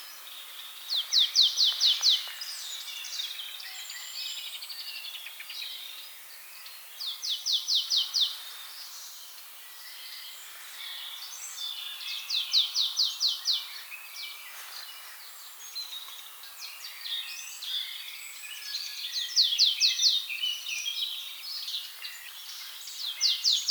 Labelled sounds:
Marsh Tit (Poecile palustris)
- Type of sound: song